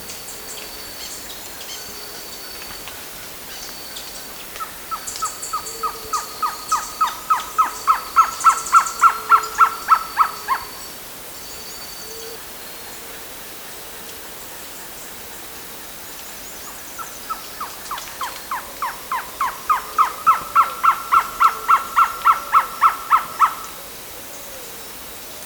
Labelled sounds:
Surucua Trogon (Trogon surrucura)
- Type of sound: canto/song